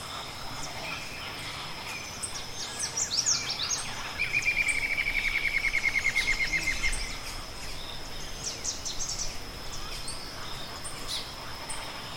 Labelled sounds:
Straight-billed Woodcreeper (Dendroplex picus)
- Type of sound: song
- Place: Guaduas, Cundinamarca, Colombia
- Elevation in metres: 1400
- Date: 2017-02-12 07:00
- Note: same individual as XC383590 but with a long pause of 3:23 seconds